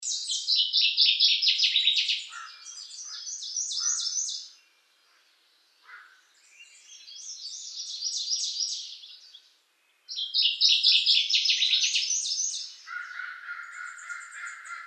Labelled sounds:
Northern Waterthrush (Parkesia noveboracensis)
- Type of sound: song
- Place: Tyhee Lake Provincial Park, near Telkwa, British Columbia, Canada
- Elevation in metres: 500
- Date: 2014-06-22 04:56
- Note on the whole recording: Individual No 3 recorded here; countersinging to No 2, the recording of which I trashed because of Crow problems